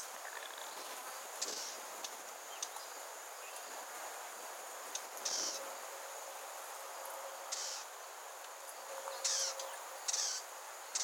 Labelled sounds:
Arabian Warbler (Curruca leucomelaena)
- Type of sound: call